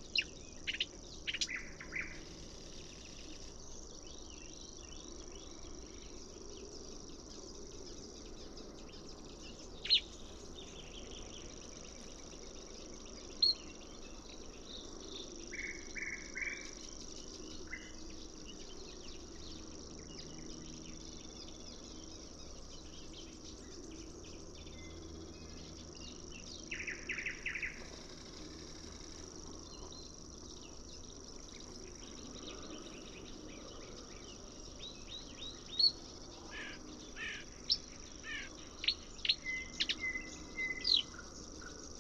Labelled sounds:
Marsh Warbler (Acrocephalus palustris)